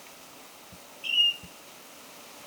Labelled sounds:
European Golden Plover (Pluvialis apricaria)
- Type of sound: nocturnal flight call
- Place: Knott End-on-Sea, Fylde, Lancashire, England, United Kingdom
- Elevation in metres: 0
- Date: 2020-10-02 20:14
- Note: Recorded using an Audiomoth. Edited using Audacity; high pass filter